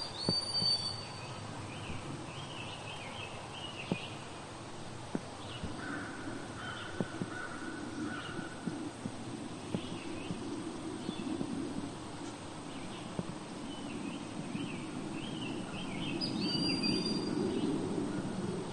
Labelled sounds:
Broad-winged Hawk (Buteo platypterus)